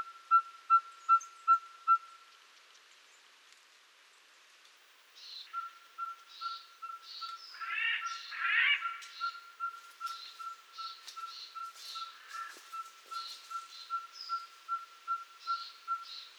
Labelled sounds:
Colima Pygmy Owl (Glaucidium palmarum)
- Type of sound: song